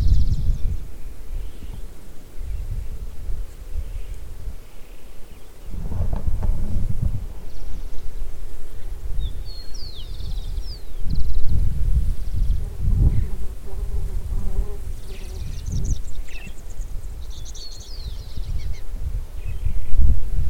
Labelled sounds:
Greater Yellow Finch (Sicalis auriventris)
- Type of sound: song